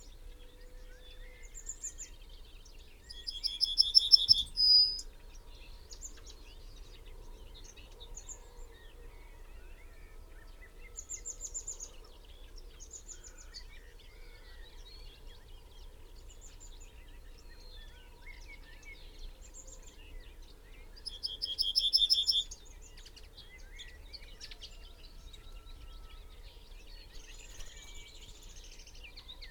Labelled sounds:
Yellowhammer (Emberiza citrinella)
- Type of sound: song
- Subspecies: citrinella
- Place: Ryedale District, (near Helperthorpe), North Yorkshire, England, United Kingdom
- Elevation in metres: 80
- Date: 2019-06-02 04:41
- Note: Yellowhammer song ... not filtered ... lavalier mics clipped to hedgerow ... background noise ... taken from extended recording